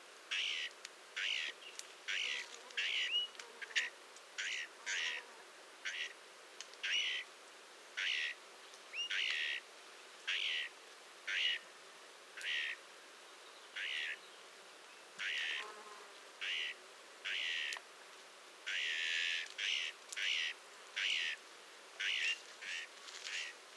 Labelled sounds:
Hooded Grosbeak (Hesperiphona abeillei)
- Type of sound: begging call